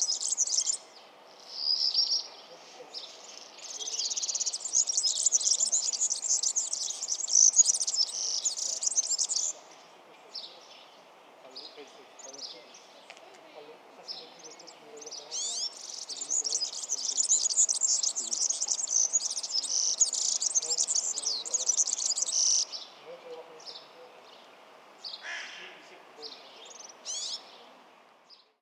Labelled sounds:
European Serin (Serinus serinus)